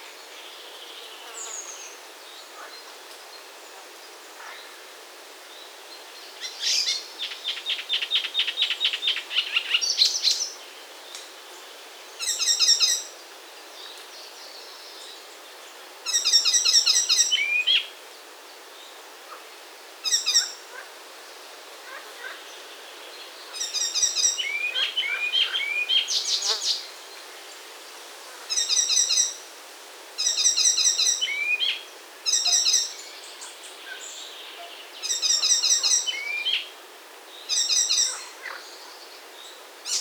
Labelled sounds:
Icterine Warbler (Hippolais icterina)
- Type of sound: song